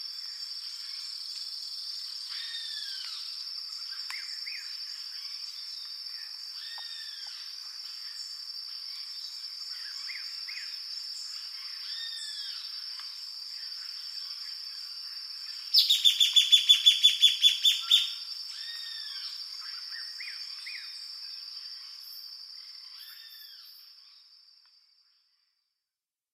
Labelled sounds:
Lesser Woodcreeper (Xiphorhynchus fuscus)
- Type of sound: song